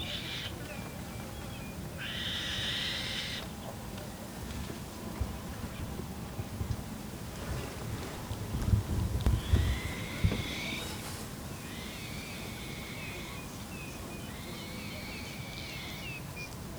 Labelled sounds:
Black-winged Kite (Elanus caeruleus)